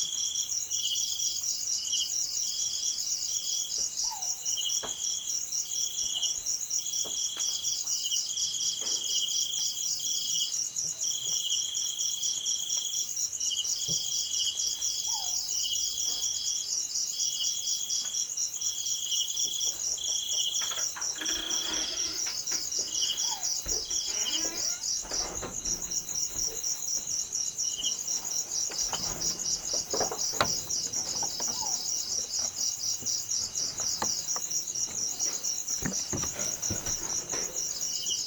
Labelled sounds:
Collared Scops Owl (Otus lettia)
- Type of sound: song